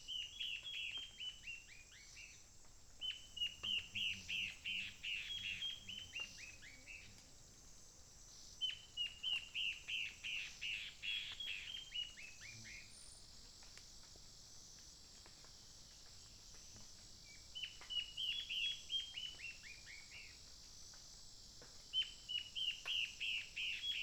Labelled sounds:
Peruvian Warbling Antbird (Hypocnemis peruviana)
- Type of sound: song